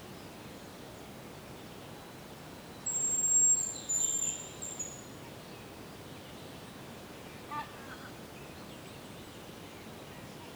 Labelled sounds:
Hazel Grouse (Tetrastes bonasia)
- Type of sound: song
- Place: Kärevere, Türi Parish, Järva maakond, Estonia
- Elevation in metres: 70
- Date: 2024-03-27 08:30